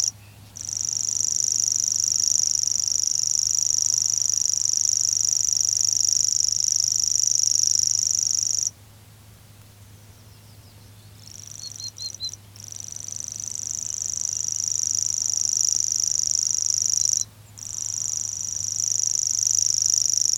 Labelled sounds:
Common Grasshopper Warbler (Locustella naevia)
- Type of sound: song